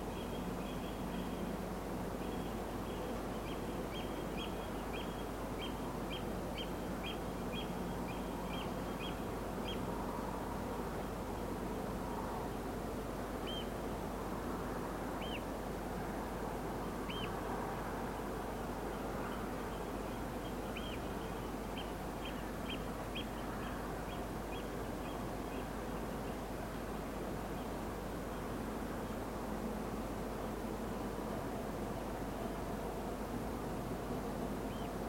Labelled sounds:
Eurasian Oystercatcher (Haematopus ostralegus)
- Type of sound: call